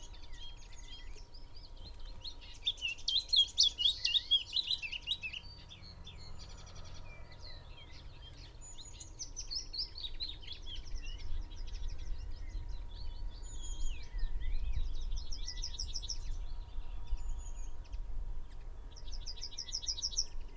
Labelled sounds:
Willow Warbler (Phylloscopus trochilus)
- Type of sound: call, song
- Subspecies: trochilus
- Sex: male
- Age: adult
- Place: Ryedale District (near Helperthorpe), North Yorkshire, England, United Kingdom
- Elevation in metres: 80
- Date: 2020-04-17 06:22
- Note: Willow warbler song ... call ... xlr mics in SASS ... not filtered ... background noise ... taken from extended recording